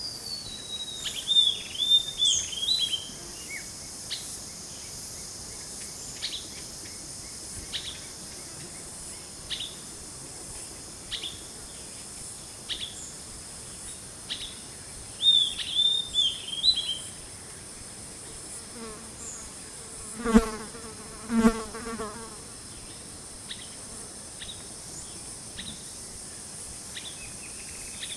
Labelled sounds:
Southern Antpipit (Corythopis delalandi)
- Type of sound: song
- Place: PP Urugua-i, Misiones, Argentina
- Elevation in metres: 320
- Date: 2018-11-30 10:00